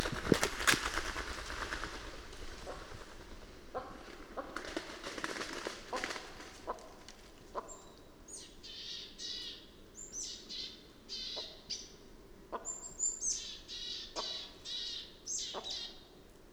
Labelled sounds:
Western Capercaillie (Tetrao urogallus)
- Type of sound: alarm call
- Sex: female
- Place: Bäcksjön, Umeå, Västerbottens län, Sweden
- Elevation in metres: 70
- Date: 2018-07-12 07:00
- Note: Brood with at least two chickens